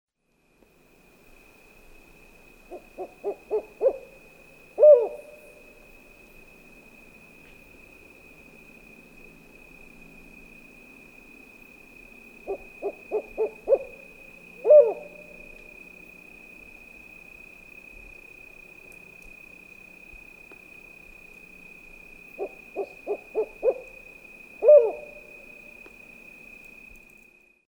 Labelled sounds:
Rufous-banded Owl (Strix albitarsis)
- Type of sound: song
- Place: Napo: 'Cabañas San Isidro', 1-2 km SW Cosanga, Ecuador
- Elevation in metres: 2050